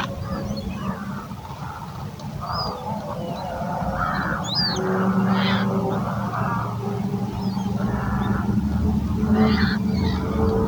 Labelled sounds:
Brown-headed Gull (Chroicocephalus brunnicephalus)